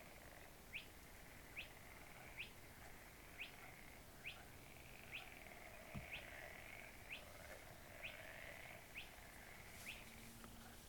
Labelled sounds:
Spotted Crake (Porzana porzana)
- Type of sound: song